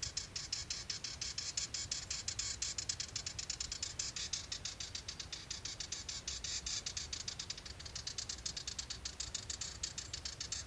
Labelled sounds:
Sardinian Warbler (Curruca melanocephala)
- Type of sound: alarm call